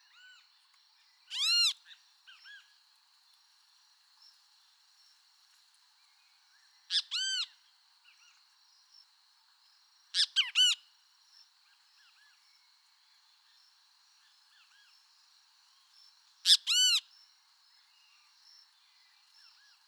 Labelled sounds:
Great Kiskadee (Pitangus sulphuratus)